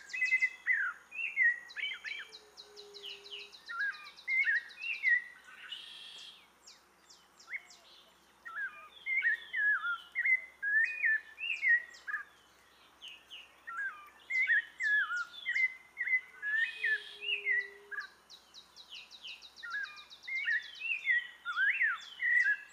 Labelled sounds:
Clay-colored Thrush (Turdus grayi)
- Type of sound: song